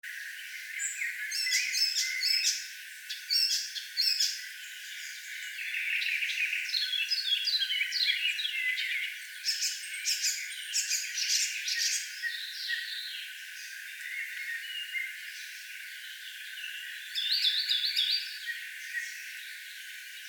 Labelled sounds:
Icterine Warbler (Hippolais icterina)
- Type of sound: song
- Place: Cheboksary, gorod Cheboksary, Республика Чувашская - Чувашия, Russian Federation
- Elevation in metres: 190
- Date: 2014-05-25 14:00